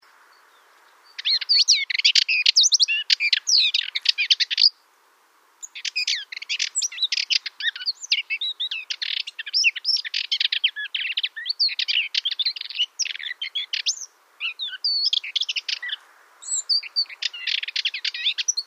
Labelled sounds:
Sardinian Warbler (Curruca melanocephala)
- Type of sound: song
- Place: Coll de Mònecs_Ullde molins, Spain
- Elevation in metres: 650
- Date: 2012-04-08 9:36